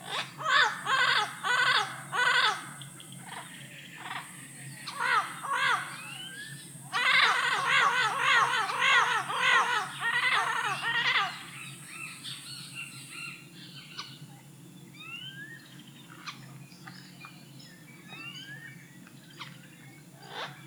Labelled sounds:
Yellow-headed Amazon (Amazona oratrix)